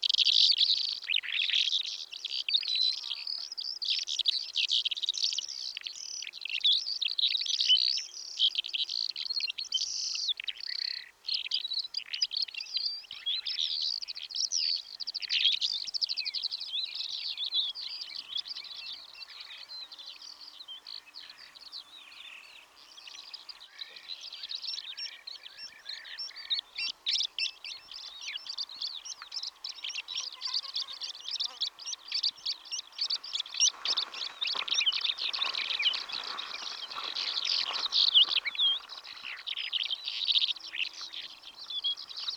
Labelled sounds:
Calandra Lark (Melanocorypha calandra)